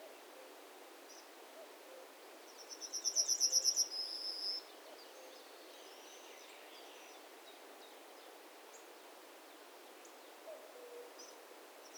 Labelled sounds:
Yellowhammer (Emberiza citrinella)
- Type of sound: song